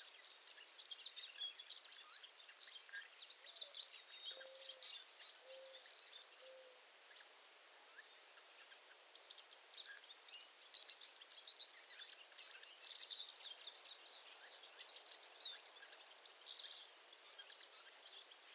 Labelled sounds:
Lawrence's Goldfinch (Spinus lawrencei)